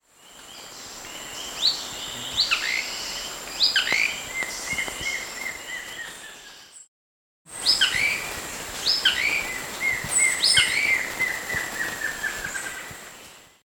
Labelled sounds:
Blue-crowned Manakin (Lepidothrix coronata)
- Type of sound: song
- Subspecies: coronata
- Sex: male
- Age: adult
- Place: Rio Bigal Biological Reserve, Orellana, Ecuador
- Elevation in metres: 950
- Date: 2022-10-12 14:55
- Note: 2 cuts combined; interval shortened